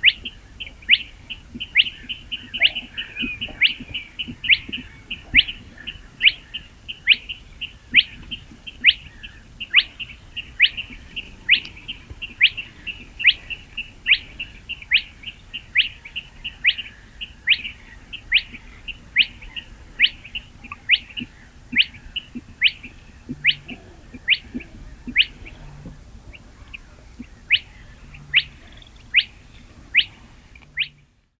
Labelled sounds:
Spotted Crake (Porzana porzana)
- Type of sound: song